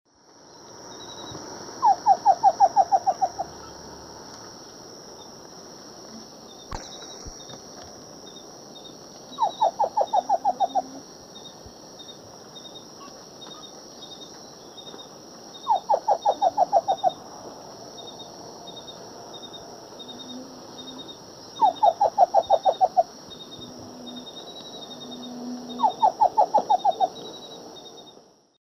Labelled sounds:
White-lored Antpitta (Hylopezus fulviventris)
- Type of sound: song
- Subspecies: fulviventris
- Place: Napo: Between Puerto Napo and Misahualli, Ecuador
- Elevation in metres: 500